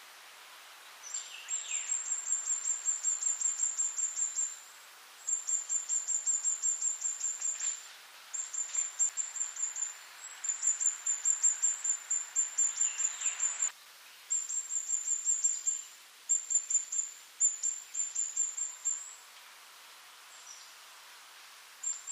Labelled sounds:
Common Firecrest (Regulus ignicapilla)